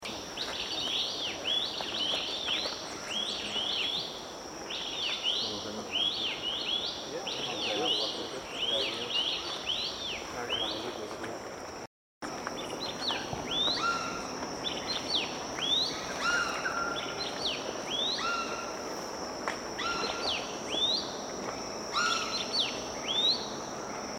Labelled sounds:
Golden Cuckooshrike (Campochaera sloetii)
- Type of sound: call
- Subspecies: flaviceps
- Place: lower trail above powerstation, Tabubil, Western Province, Papua New Guinea
- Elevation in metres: 550
- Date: 1996-08-09